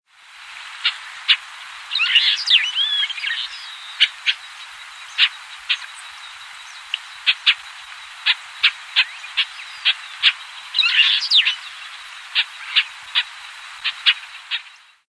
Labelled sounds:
Saffron-cowled Blackbird (Xanthopsar flavus)
- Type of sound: song
- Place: Puerto Boca, Gualeguaychu, Entre Rios, Argentina
- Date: 2001-12-03